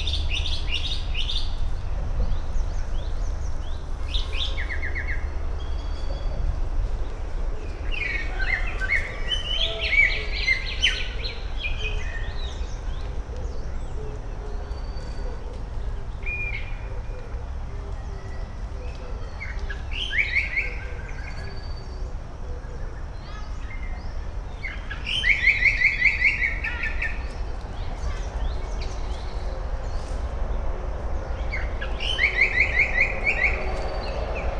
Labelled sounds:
Chinese Blackbird (Turdus mandarinus)
- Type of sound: song